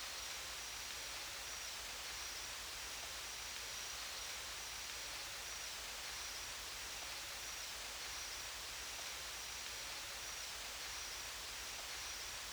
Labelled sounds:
Harpy Eagle (Harpia harpyja)
- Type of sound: song